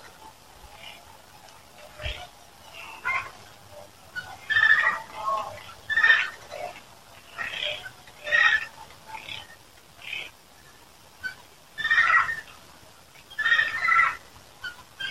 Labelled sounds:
Eurasian Jay (Garrulus glandarius)